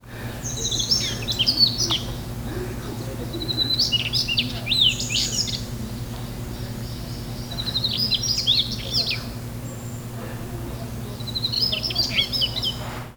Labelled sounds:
Daurian Redstart (Phoenicurus auroreus)
- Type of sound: song
- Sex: male
- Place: Gongju, Chungcheongnam-do, South Korea
- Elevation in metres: 300
- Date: 2017-05-04 08:00